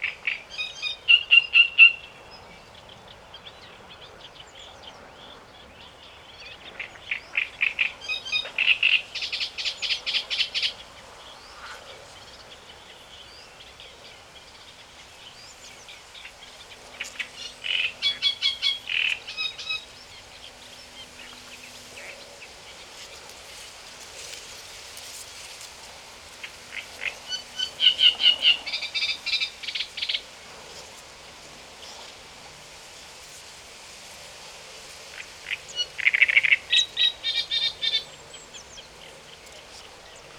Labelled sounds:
Great Reed Warbler (Acrocephalus arundinaceus)
- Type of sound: song